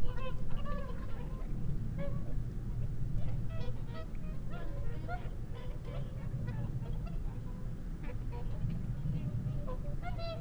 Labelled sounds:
Whooper Swan (Cygnus cygnus)